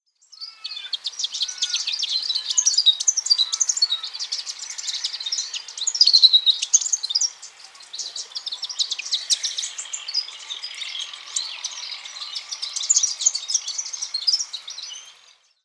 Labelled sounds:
Yellow-rumped Thornbill (Acanthiza chrysorrhoa)
- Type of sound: call, song
- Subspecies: leighi
- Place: Richmond, New South Wales, Australia
- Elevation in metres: 10
- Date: 2015-09-09 15:30